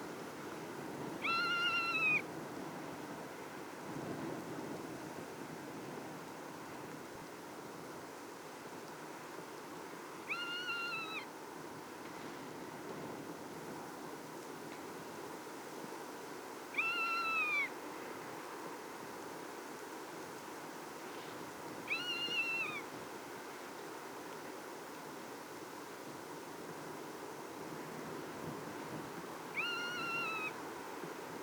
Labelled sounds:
Rough-legged Buzzard (Buteo lagopus)
- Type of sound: call
- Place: Allaikhovsky District, Sakha Republic, Russian Federation
- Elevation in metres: 10
- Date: 2017-07-09 16:00